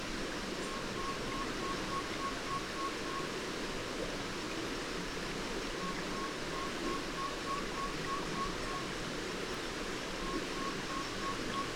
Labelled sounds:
White-spotted Flufftail (Sarothrura pulchra)
- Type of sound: call, duet, song
- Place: Kibale National Park, Western Region, Uganda
- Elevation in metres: 1300
- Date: 2020-03-10 16:30
- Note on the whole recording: After about 36 s the "keke" call. And also another call: "kly-kly-kly-klo-klo". Probably exciting calls from both male and female?